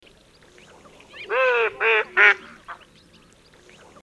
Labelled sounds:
Yellow-billed Duck (Anas undulata)
- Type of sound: call
- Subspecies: ruppelli
- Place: Dinsho wetlands, Ethiopia
- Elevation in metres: 3000
- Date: 2014-12-31 17:20
- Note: calls from one of a flock of this species on a large pond